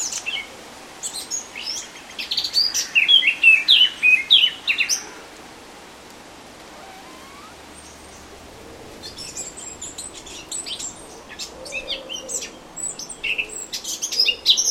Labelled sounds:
Eurasian Blackcap (Sylvia atricapilla)
- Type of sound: song